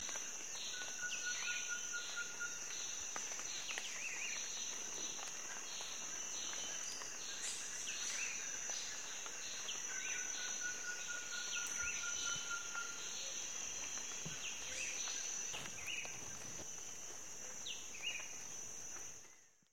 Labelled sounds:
Golden Greenbul (Calyptocichla serinus)
- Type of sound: song
- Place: Forêt classée de Yapo, Lagunes District, Ivory Coast
- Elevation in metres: 70
- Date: 2020-01-17 08:30